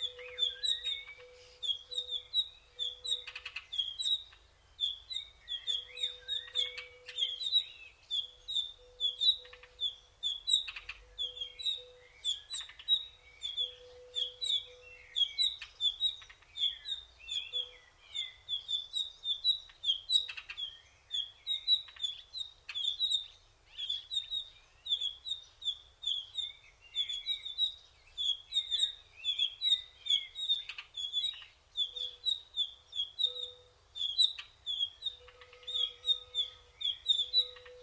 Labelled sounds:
Blue Rock Thrush (Monticola solitarius)
- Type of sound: alarm call